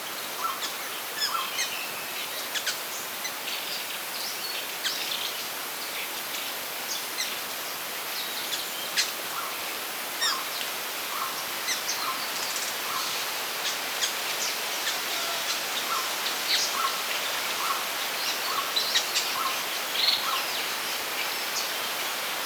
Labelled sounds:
Blue Nuthatch (Sitta azurea)
- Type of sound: call
- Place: Cameron Highlands (near Tanah Rata), Pahang, Malaysia
- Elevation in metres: 1500
- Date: 1983-01-17 11:30
- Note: Small flock at base of Gunung Jasar